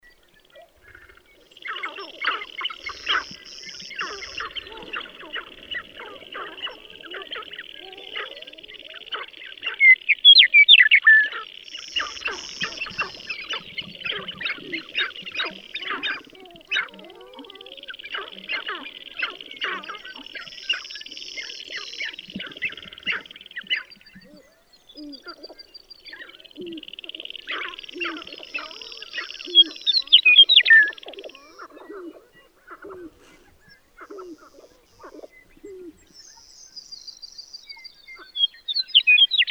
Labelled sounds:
Sharp-tailed Grouse (Tympanuchus phasianellus)
- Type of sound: lek display
- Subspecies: jamesi
- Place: Old Post No. 43 (near Fir Mountain), Division No. 3, Saskatchewan, Canada
- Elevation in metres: 850
- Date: 2014-06-08 04:39
- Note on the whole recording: second recording of this lek, involving about 33 birds, on a level area on a small ridge in prairie hills a couple of short sections deleted (intervals shortened) notes for this recording: lek of about 31 flushed at 1:20 to another area, resumed displaying, and then flew back to the original area about 3:50 into the recording